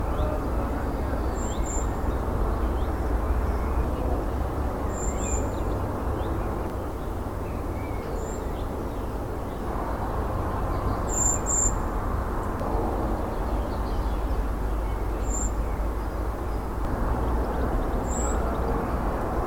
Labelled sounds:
Goldcrest (Regulus regulus)
- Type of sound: call
- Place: Home, Highland Council, Scotland, United Kingdom
- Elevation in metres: 70
- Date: 2020-06-09 18:30